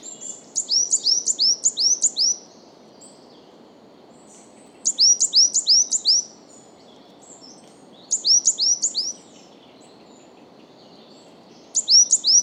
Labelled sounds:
Coal Tit (Periparus ater)
- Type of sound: song